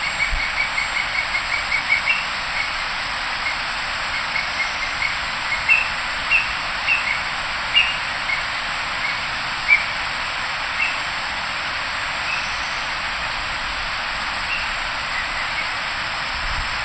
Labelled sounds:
Blyth's Hawk-Eagle (Nisaetus alboniger)
- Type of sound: call
- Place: Paya Maga, Sarawak, Borneo, Malaysia
- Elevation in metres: 750
- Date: 2015-08-17 16:00